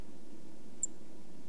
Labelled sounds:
Song Thrush (Turdus philomelos)
- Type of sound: nocturnal flight call
- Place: Beaumont-lès-Valence, Drôme, Auvergne-Rhône-Alpes, France
- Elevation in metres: 150
- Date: 2020-03-27 23:24